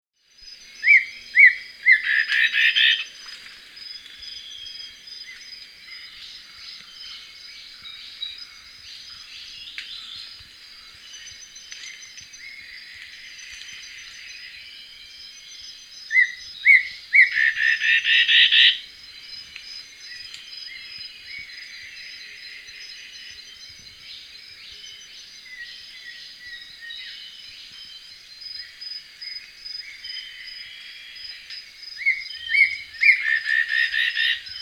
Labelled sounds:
Pearly Antshrike (Megastictus margaritatus)
- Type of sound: song
- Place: Allpahuayo - Mishana Reserve, Loreto, Peru
- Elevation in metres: 120
- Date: 2010-07-21 06:00